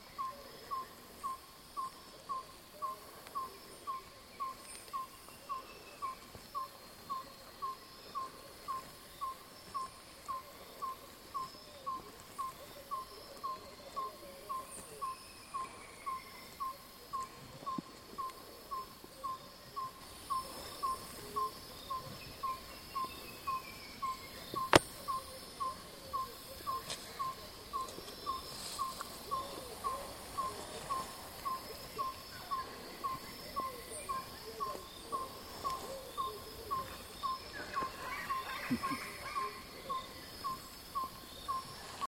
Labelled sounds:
Karthala Scops Owl (Otus pauliani)